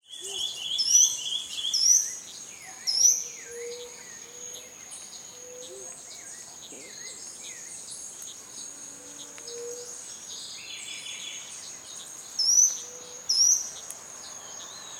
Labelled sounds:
Ochre-lored Flatbill (Tolmomyias flaviventris)
- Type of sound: call
- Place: near Arnos Vale, Tobago, Trinidad & Tobago
- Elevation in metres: 30
- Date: 2013-05-09 06:30